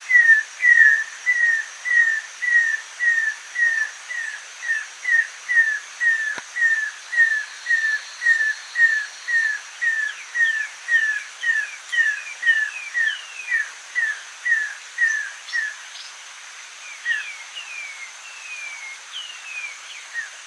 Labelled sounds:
Black-throated Wren-Babbler (Turdinus atrigularis)
- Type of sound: song
- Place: Danum Valley Field Centre, Danum Valley, Sabah, Borneo, Malaysia
- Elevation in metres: 600
- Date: 2009-07-19 12:00